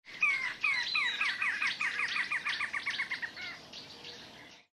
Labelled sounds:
Green Malkoha (Ceuthmochares australis)
- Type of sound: song
- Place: St Lucia area, Kwazulu-Natal, South Africa
- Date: 2014-11-02 07:00